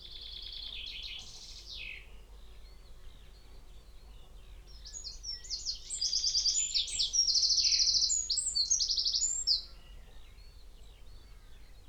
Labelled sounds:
Willow Warbler (Phylloscopus trochilus)